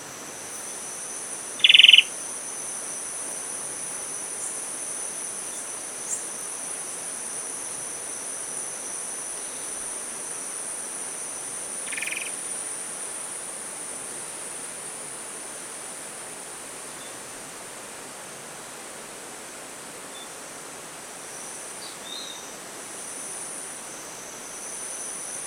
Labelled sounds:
Bay Wren (Cantorchilus nigricapillus)
- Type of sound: call